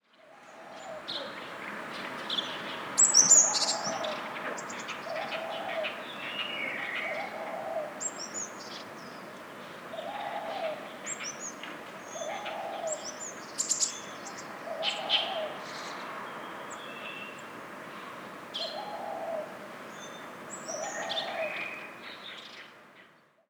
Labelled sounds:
Japanese Tit (Parus minor)
- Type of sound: call, duet
- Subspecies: minor
- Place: Tianlin Community, Shanghai, China
- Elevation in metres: 10
- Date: 2023-01-04 08:03